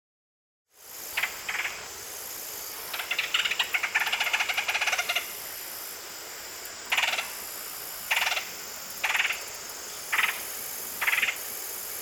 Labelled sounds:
Red-headed Woodpecker (Melanerpes erythrocephalus)
- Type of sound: call
- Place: Land Between the Lakes NRA, Kentucky, United States
- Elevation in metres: 190
- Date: 2014-10-08 12:15
- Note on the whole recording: working on hole in dead limb, and then called from further away Red-headed Woodpeckers were quite common in this small area